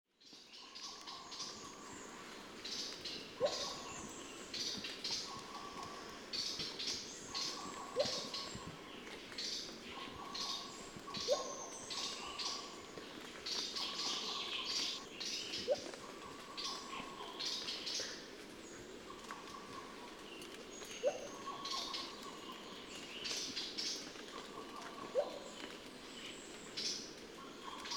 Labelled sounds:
Pitta-like Ground Roller (Atelornis pittoides)
- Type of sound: song
- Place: Ranomafana trail, Ranomafana NP, Fianarantsoa Prov., Madagascar
- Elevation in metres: 1000
- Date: 2015-10-30 09:13